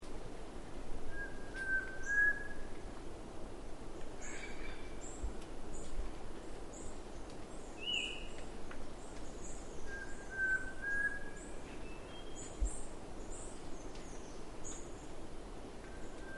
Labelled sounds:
Chestnut-crowned Antpitta (Grallaria ruficapilla)
- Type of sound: song
- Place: LSU Trail, Bosque de Proteccion Alto Mayo, San Martin, Peru
- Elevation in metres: 2100
- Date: 2011-05-18 07:34
- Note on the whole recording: habitat: humid montane primary forest